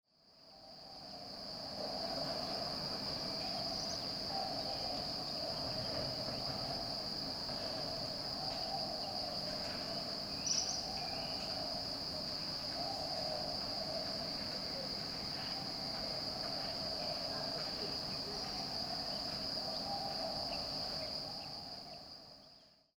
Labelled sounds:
Swinhoe's Minivet (Pericrocotus cantonensis)
- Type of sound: call, flight call
- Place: Tianlin Community, Shanghai, China
- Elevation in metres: 10
- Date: 2022-09-12 07:01